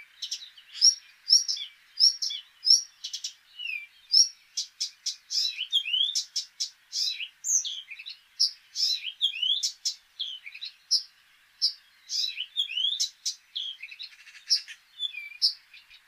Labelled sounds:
Blyth's Reed Warbler (Acrocephalus dumetorum)
- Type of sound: song